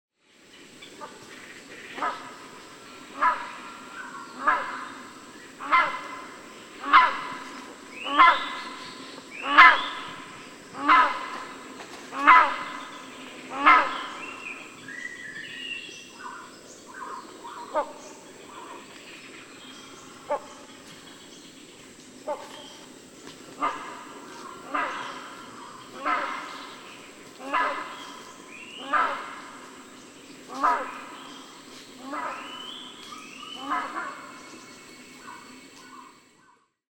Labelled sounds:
Rhinoceros Hornbill (Buceros rhinoceros)
- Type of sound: call
- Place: Rainforest Discovery Center, Sepilok, Sabah, Borneo, Malaysia
- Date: 2017-02-10 12:00